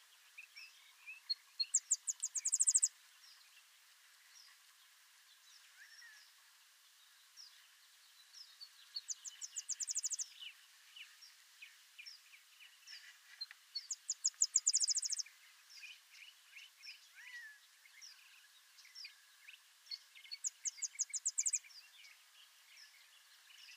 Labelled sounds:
Rufous-winged Sparrow (Peucaea carpalis)
- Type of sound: song